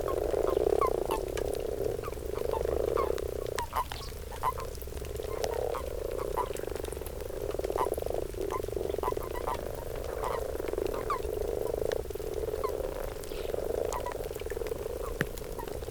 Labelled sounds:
Common Frog (Rana temporaria)
- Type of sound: advertisement call